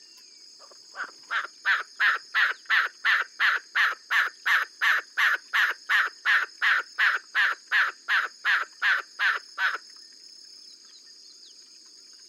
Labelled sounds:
Giant Snipe (Gallinago undulata)
- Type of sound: call
- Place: Boa Nova wet forest, Bahia, Brazil
- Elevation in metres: 800
- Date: 2017-03-16 05:00